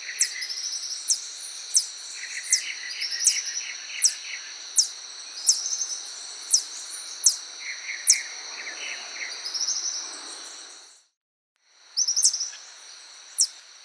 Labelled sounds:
Copper-rumped Hummingbird (Saucerottia tobaci)
- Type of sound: call